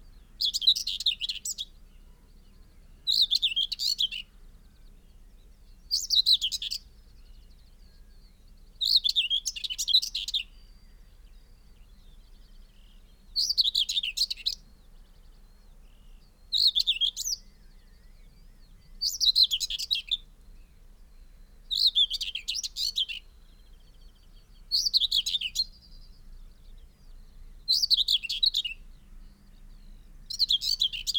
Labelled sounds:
Common Whitethroat (Curruca communis)
- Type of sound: song